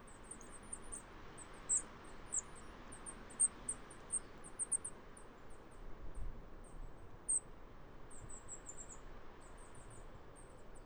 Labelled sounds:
Goldcrest (Regulus regulus)
- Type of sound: begging call
- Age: juvenile
- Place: Arrondissement d'Avranches (near Jullouville), Manche, Normandie, France
- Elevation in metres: 10
- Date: 2023-08-16 07:42